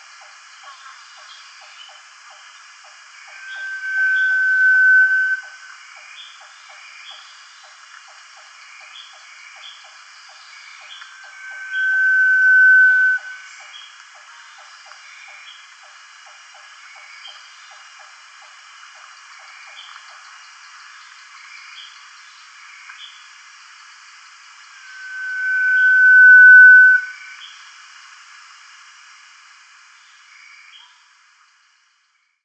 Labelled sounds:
Rail-babbler (Eupetes macrocerus)
- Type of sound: song